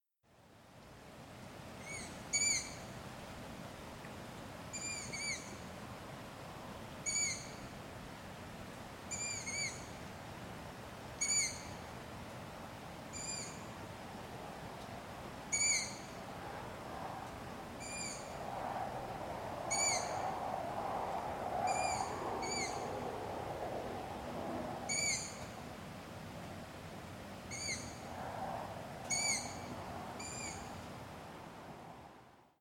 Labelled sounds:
Long-eared Owl (Asio otus)
- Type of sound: begging call
- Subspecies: wilsonianus
- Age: juvenile
- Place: Campbellcroft--10th Line x Wright Rd, Canada
- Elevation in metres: 240
- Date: 2020-07-03 21:45
- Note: Begging calls of two fledged young. One bird seen flying across road. Slowed down and could hear begging calls. At least two feathered young seen, both constantly begging